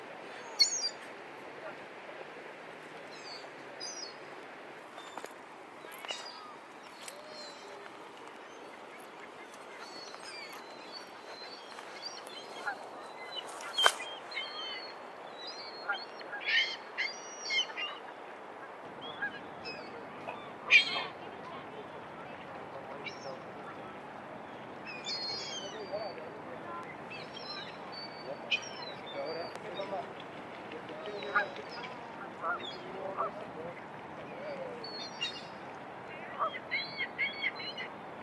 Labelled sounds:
Ring-billed Gull (Larus delawarensis)
- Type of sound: call
- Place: Signer's Island (near Washington), District of Columbia, District of Columbia, United States
- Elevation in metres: 0
- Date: 2018-12-02 13:30